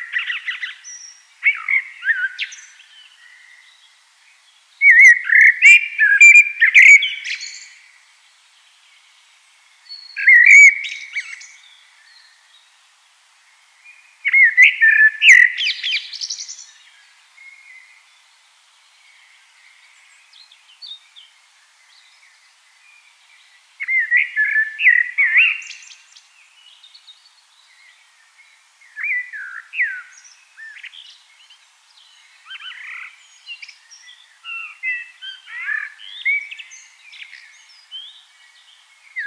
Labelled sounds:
Common Blackbird (Turdus merula)
- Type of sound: song